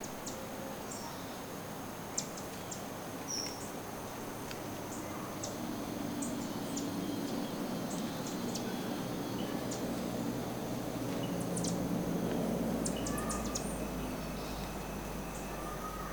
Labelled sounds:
Rufous-throated Tanager (Ixothraupis rufigula)
- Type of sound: call
- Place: Reserva Natural río Ñambí, Vereda el Barro, Altaquer, Barbacoas, Nariño., Colombia
- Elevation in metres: 1100
- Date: 2014-02-01 10:32
- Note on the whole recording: Distance: 25 m to mic. ID accurancy: 100%. Habitat: Low montane rain forest border. Code: NAMBI _1630. TASCAM DR 100 MKII with internal mic